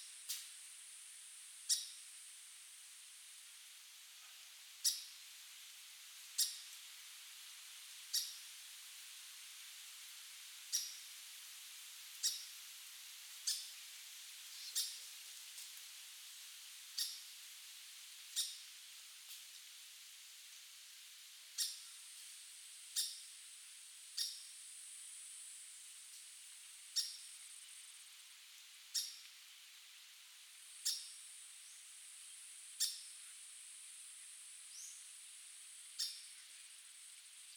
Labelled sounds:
Streaked Flycatcher (Myiodynastes maculatus)
- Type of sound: call